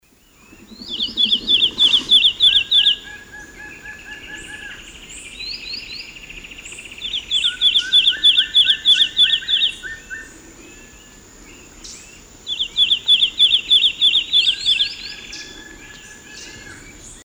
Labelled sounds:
Lemon-chested Greenlet (Hylophilus thoracicus)
- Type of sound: song
- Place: Reserva Extrativista Alto Juruá. Pedra Pintada, Brazil
- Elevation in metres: 240
- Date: 1999-09-17 08:40